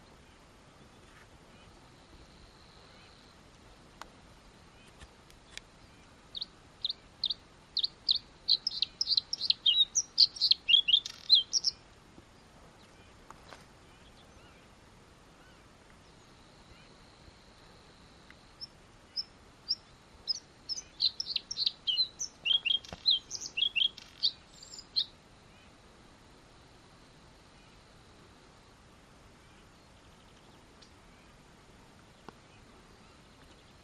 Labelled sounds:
Bluethroat (Luscinia svecica)
- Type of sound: song